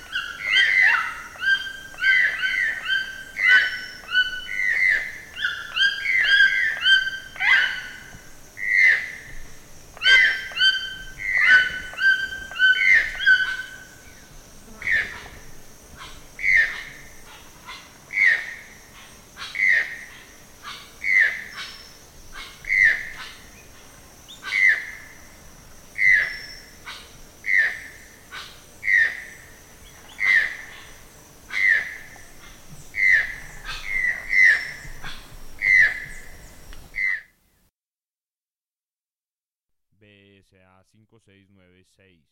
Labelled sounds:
White-throated Toucan (Ramphastos tucanus)
- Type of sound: song